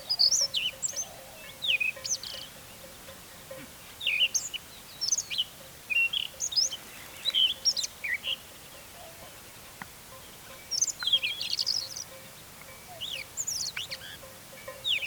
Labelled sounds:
Rufous-tailed Scrub Robin (Cercotrichas galactotes)
- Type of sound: song